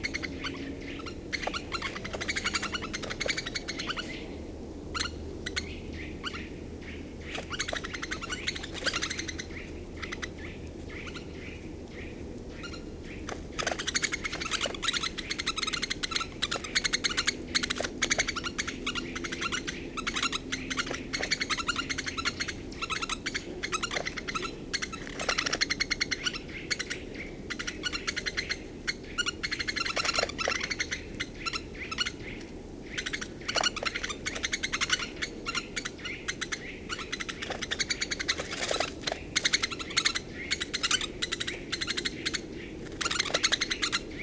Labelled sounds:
Lesser Spotted Woodpecker (Dryobates minor)